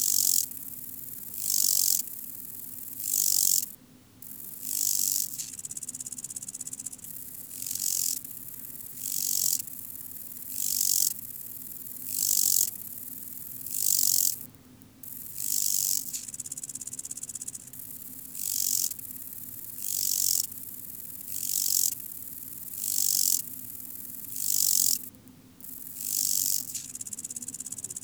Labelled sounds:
Lesser Marsh Grasshopper (Chorthippus albomarginatus)
- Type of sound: courtship song